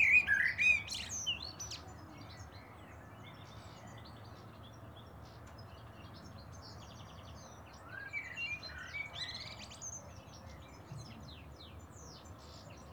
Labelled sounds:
Common Blackbird (Turdus merula)
- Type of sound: song